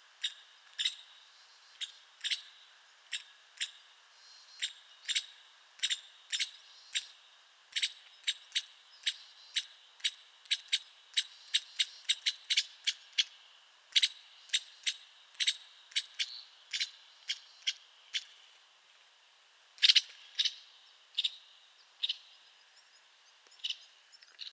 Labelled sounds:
Nuttall's Woodpecker (Dryobates nuttallii)
- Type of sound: call